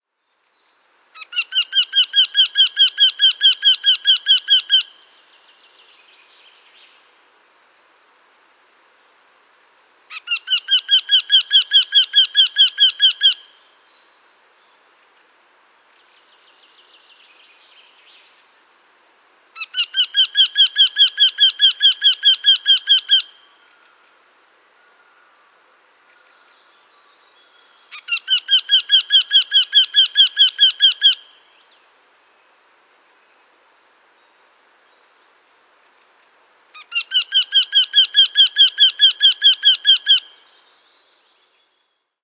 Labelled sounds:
Eurasian Wryneck (Jynx torquilla)
- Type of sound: song
- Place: Namsskogan, Nord-Trøndelag, Norway
- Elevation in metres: 280
- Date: 2018-05-28 04:00